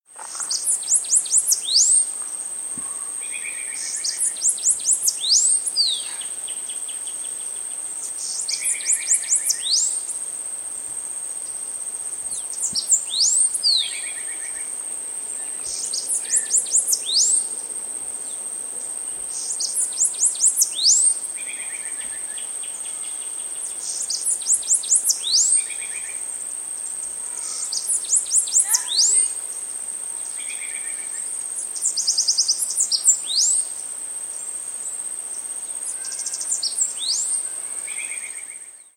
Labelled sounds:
Bananaquit (Coereba flaveola)
- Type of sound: call
- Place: Roura, Montagne des Chevaux, French Guiana
- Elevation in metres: 110
- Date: 2019-09-29 17:00